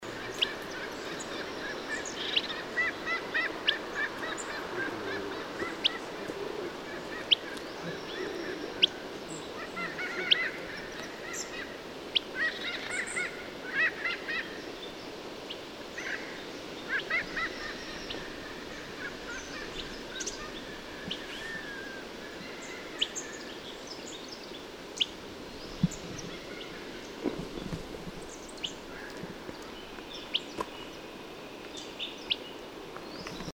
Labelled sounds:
Pine Flycatcher (Empidonax affinis)
- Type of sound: call
- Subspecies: pulverius
- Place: Cerro Cinco Millas, near Madera, Chihuahua, Mexico
- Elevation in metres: 2500
- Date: 2013-08-10 15:09